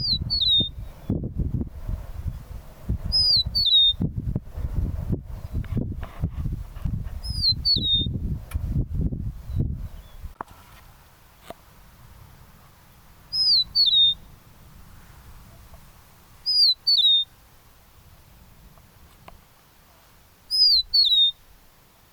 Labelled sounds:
Rufous-naped Lark (Mirafra africana)
- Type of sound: call